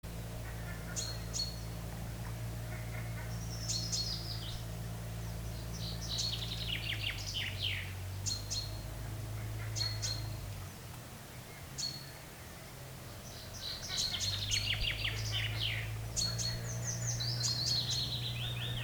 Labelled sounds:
Common Chaffinch (Fringilla coelebs)
- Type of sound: call, song
- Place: Vorotynsky District, Nizhny Novgorod Oblast, Russian Federation
- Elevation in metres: 60
- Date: 2018-05-12 08:00